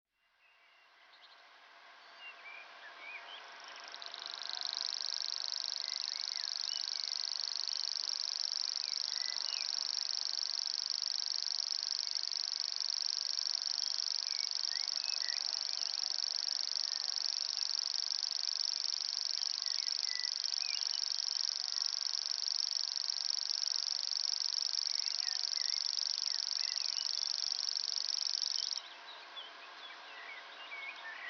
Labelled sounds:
Common Grasshopper Warbler (Locustella naevia)
- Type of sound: song
- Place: Sandskogen - Ystad., Sweden
- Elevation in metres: 5
- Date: 2011-05-18 20:30